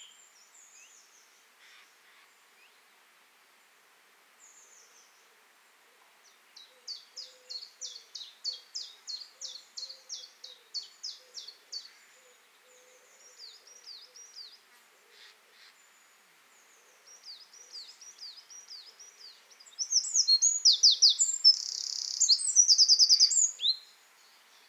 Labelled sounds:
Eurasian Wren (Troglodytes troglodytes)